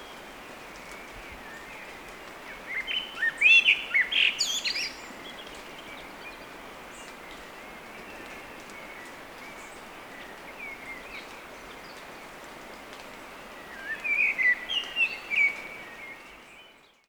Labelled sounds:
Common Blackbird (Turdus merula)
- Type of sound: song